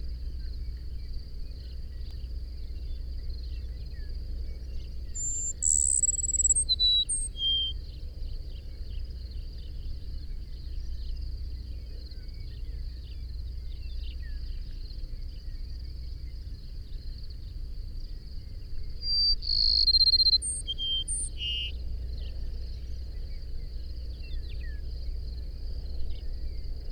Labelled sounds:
Cassin's Sparrow (Peucaea cassinii)
- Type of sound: song